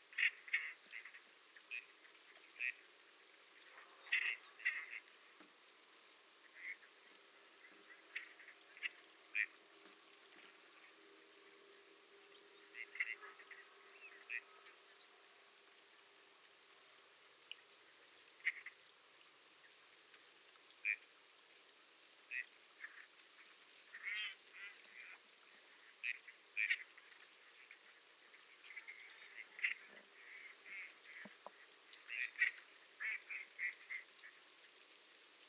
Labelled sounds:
Gadwall (Mareca strepera)
- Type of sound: call